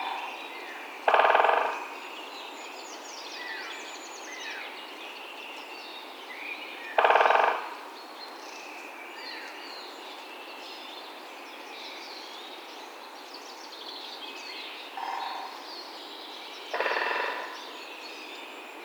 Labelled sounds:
Great Spotted Woodpecker (Dendrocopos major)
- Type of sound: drumming